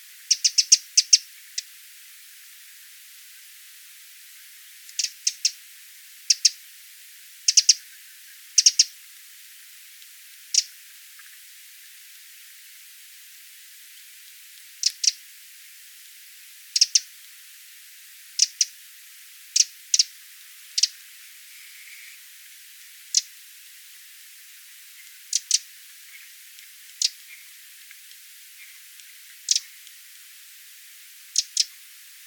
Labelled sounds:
Eurasian Wren (Troglodytes troglodytes)